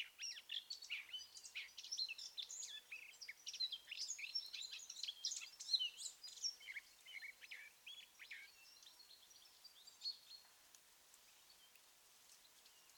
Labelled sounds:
Eurasian Blackcap (Sylvia atricapilla)
- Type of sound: song